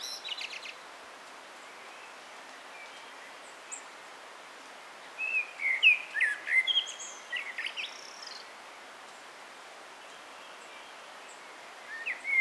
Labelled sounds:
Common Blackbird (Turdus merula)
- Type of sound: song